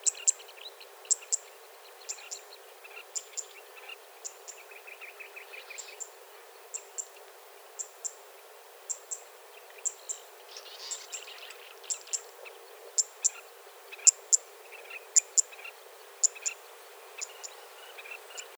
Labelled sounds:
Zitting Cisticola (Cisticola juncidis)
- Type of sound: flight call